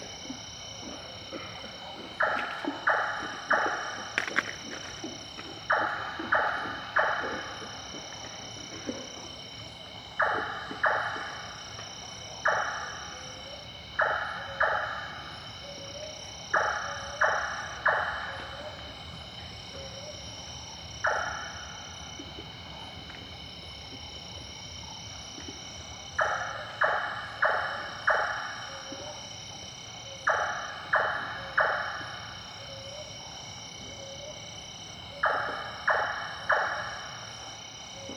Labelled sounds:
Large-tailed Nightjar (Caprimulgus macrurus)
- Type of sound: song